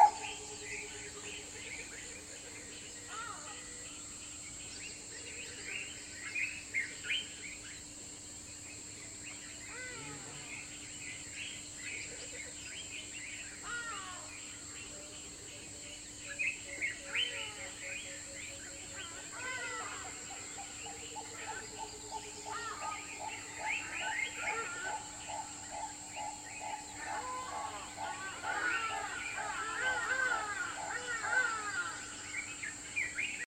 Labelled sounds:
Purple-crested Turaco (Gallirex porphyreolophus)
- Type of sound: call